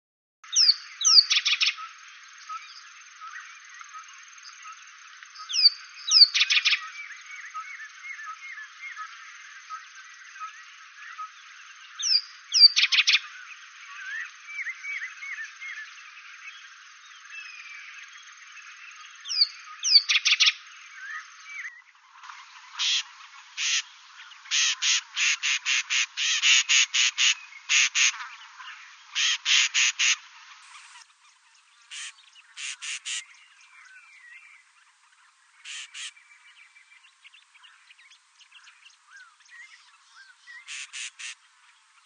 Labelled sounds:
Rattling Cisticola (Cisticola chiniana)
- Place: Paraa, Murchinson Falls National Park, NW Uganda, Uganda
- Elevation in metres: 800
- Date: 2011-07-11 17:04
- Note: First the song then the scolding note